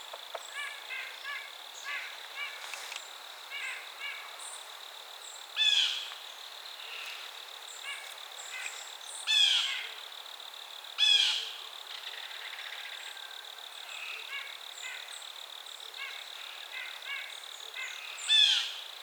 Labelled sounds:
Blue Jay (Cyanocitta cristata)
- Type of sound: call